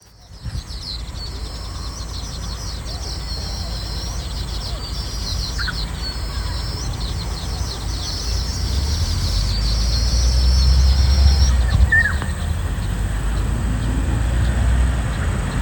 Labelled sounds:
Baya Weaver (Ploceus philippinus)
- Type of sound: song
- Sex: male
- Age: adult
- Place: Singapore
- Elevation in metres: 50
- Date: 2021-02-12 09:00